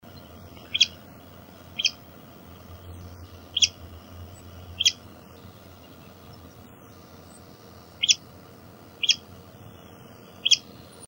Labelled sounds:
Many-colored Rush Tyrant (Tachuris rubrigastra)
- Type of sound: call
- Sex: male
- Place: Dique do Furadinho, Cubatão, São Paulo, Brazil
- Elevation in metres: 10
- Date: 2013-07-22 07:30